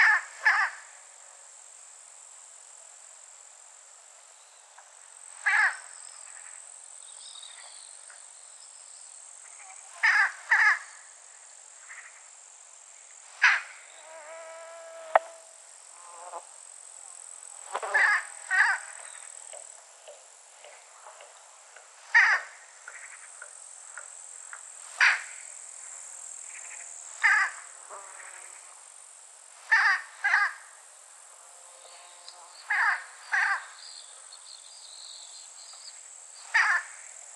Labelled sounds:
Daurian Jackdaw (Coloeus dauuricus)
- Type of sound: call
- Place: Bereiven Monastery, Mongolia
- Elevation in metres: 1325
- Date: 2010-07-26 11:00